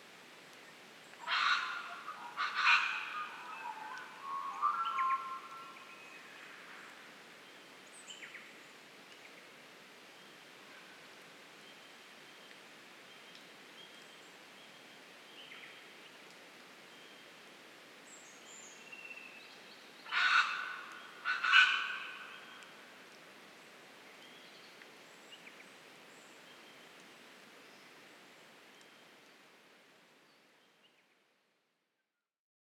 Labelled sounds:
Red Wattlebird (Anthochaera carunculata)
- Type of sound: call